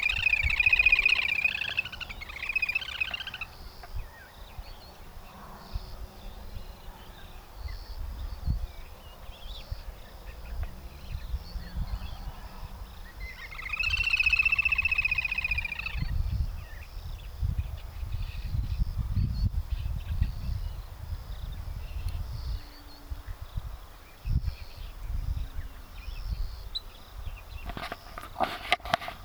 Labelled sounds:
Little Grebe (Tachybaptus ruficollis)
- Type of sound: call